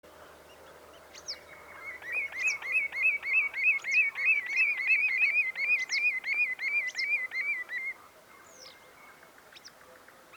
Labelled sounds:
Common Redshank (Tringa totanus)
- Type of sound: duet, song
- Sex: female, male
- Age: adult
- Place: Mariinsko-Posadskiy rayon, Chuvashia, Russian Federation
- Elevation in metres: 50
- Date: 2023-05-16 04:30